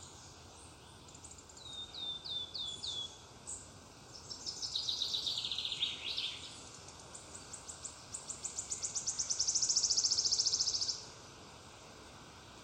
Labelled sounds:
Wood Warbler (Phylloscopus sibilatrix)
- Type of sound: song